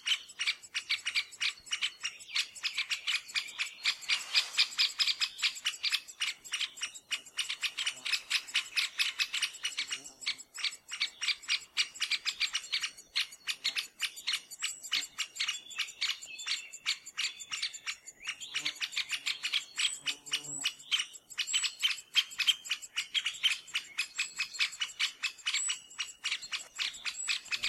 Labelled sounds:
Great Spotted Woodpecker (Dendrocopos major)